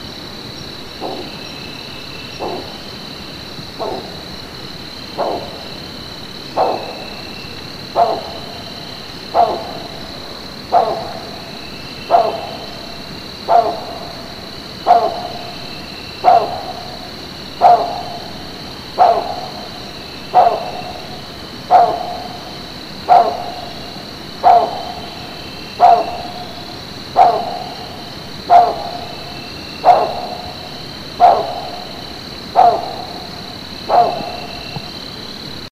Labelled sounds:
Wallace's Scops Owl (Otus silvicola)